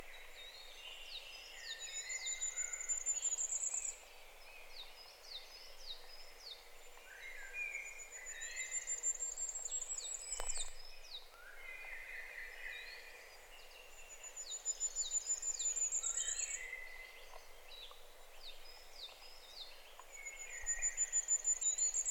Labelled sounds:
Common Firecrest (Regulus ignicapilla)
- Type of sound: song
- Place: Stolowe Mts. NP, Gmina Radków (near Kudowa-Zdrój), kłodzki, Województwo dolnośląskie, Poland
- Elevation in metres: 750
- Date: 2019-05-08 05:00